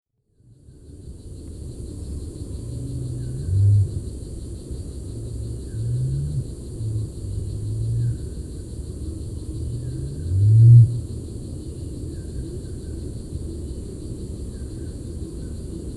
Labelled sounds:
Great Curassow (Crax rubra)
- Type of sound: booming
- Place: La Selva biological station, Heredia, Costa Rica
- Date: 2010-03-13 13:00
- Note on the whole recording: (Background: Chestnut-mandibled Toucan)